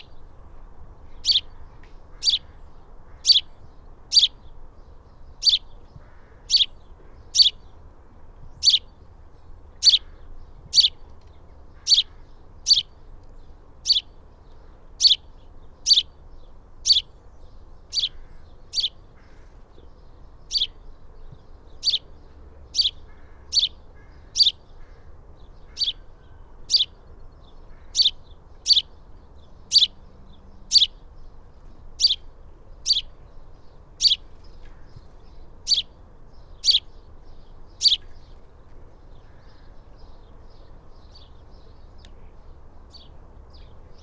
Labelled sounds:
House Sparrow (Passer domesticus)
- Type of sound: call
- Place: Ireland (near Arklow), Wicklow, County Wicklow, Ireland
- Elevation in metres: 20
- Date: 2021-07-29 11:00